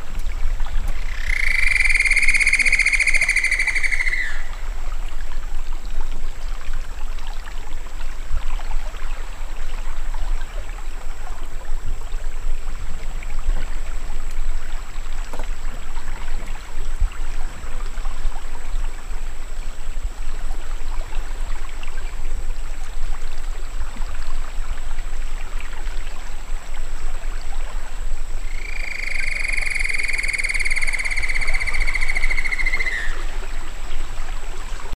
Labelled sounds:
Cinnamon-throated Woodcreeper (Dendrexetastes rufigula)
- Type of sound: song